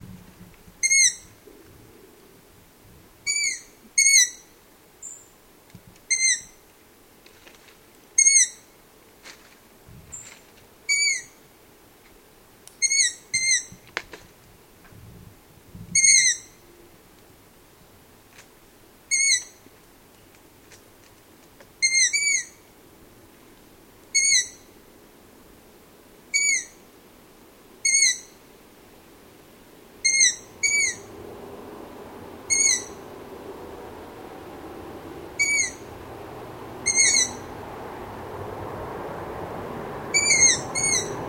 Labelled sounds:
Long-eared Owl (Asio otus)
- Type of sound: begging call
- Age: juvenile
- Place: Lake Hughes Road, Los Angeles County, California, United States
- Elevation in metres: 600
- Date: 2016-05-20 19:58
- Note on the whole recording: Fledgling begging calls recorded a few minutes after sunset. There were four fledglings and at least three were vocalizing. All four birds had fledged. Recorded in thick trees along a riparian corridor with an active creek. Equipment: Sony PCM-M10, Sennheiser ME62, and a Telinga 22 inch parabola. Modifications to the file: None